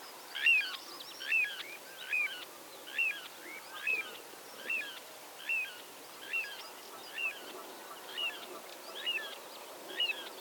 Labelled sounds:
Little Ringed Plover (Charadrius dubius)
- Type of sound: song